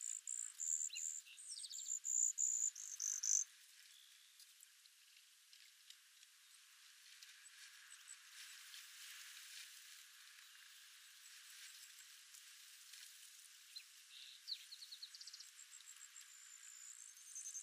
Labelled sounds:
Brewer's Sparrow (Spizella breweri)
- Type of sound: song